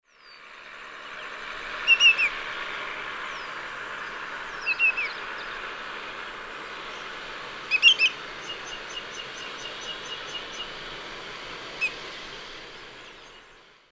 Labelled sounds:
Greater Yellowlegs (Tringa melanoleuca)
- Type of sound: flight call
- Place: Manabí: Pedernales, Ecuador
- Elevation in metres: 30